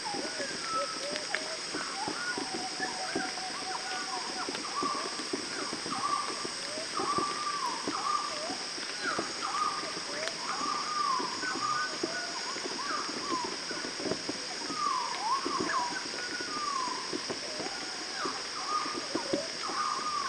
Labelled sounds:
Hooded Butcherbird (Cracticus cassicus)
- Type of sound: song